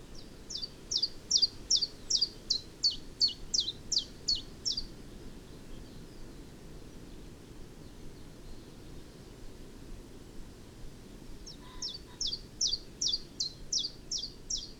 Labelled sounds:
Common Chiffchaff (Phylloscopus collybita)
- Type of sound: song